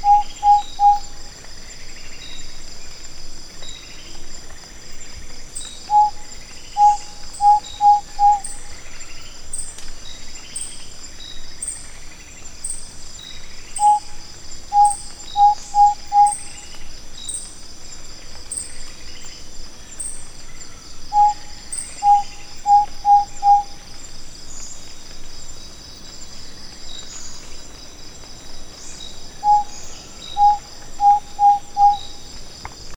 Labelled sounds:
Fluffy-backed Tit-Babbler (Macronus ptilosus)
- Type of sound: song